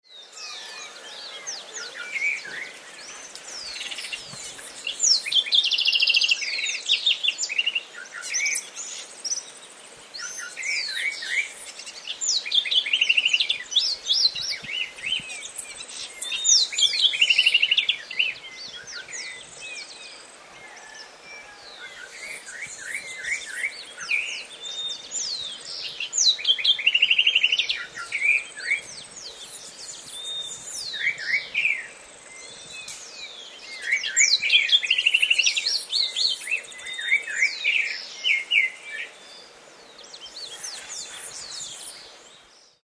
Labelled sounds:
Tropical Mockingbird (Mimus gilvus)
- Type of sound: song
- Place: Ukuku Rural Lodge, Juntas, Ibague, Tolima, Colombia @ (4.5585, -75.3275), Colombia
- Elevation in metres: 1900
- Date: 2019-12-03 06:30